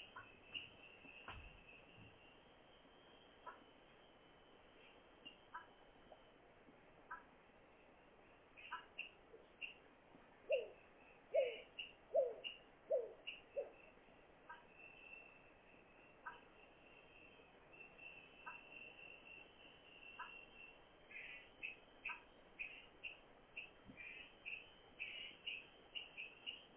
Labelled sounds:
Mottled Owl (Strix virgata)
- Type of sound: song